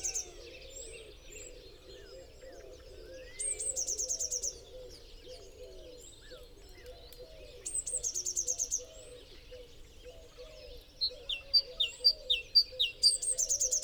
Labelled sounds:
Great Tit (Parus major)
- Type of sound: song